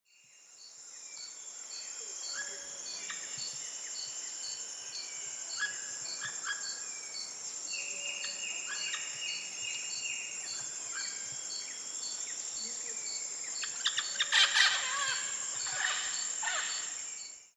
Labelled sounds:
Southern Mealy Amazon (Amazona farinosa)
- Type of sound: call, call at rest
- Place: Roura, Montagne Maripa, French Guiana
- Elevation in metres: 20
- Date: 2010-07-14